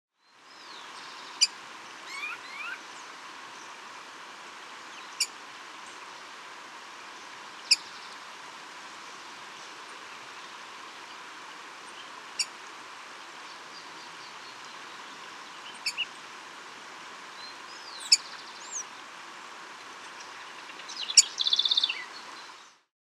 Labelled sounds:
Black-backed Grosbeak (Pheucticus aureoventris)
- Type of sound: call
- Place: Potreros de Yala, Jujuy, Argentina
- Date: 2013-10-19 07:00